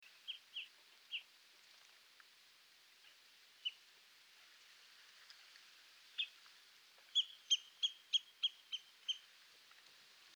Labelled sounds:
Marsh Sandpiper (Tringa stagnatilis)
- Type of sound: call
- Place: Chong Ming Dong Tan NR, China
- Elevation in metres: 0
- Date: 2018-04-20 8:00